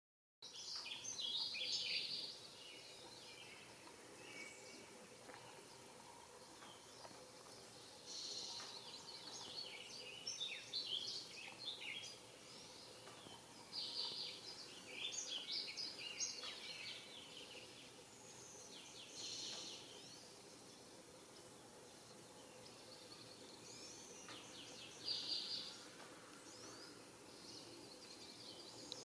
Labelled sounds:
Warbling Vireo (Vireo gilvus)
- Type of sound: song
- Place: Vancouver Island (near Victoria), Capital, British Columbia, Canada
- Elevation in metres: 30
- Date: 2021-05-09 06:00
- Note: Songs at 0:01, 0:09, 0:14